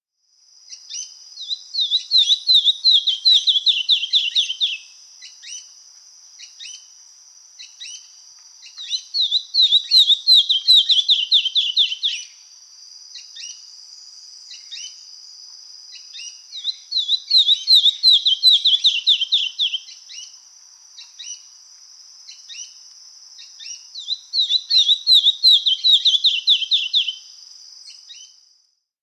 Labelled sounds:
Olive-crowned Yellowthroat (Geothlypis semiflava)
- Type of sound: song
- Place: Piñas, El Oro, Ecuador
- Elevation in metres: 850
- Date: 1993-12-22
- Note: ID certainty 100%. (Archiv. tape 23 side A track 46 seq. A)